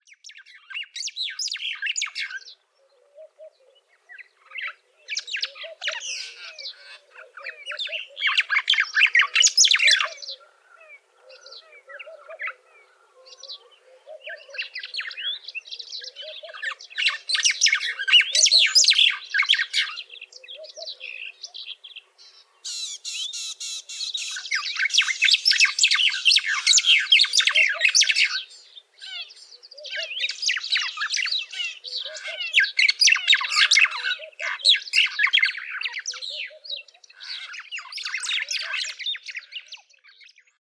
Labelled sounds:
White-browed Sparrow-Weaver (Plocepasser mahali)
- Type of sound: song
- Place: City of Matlosana (near Hartbeesfontein), Southern DC, North West, South Africa
- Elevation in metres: 1400
- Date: 2021-08-07 06:30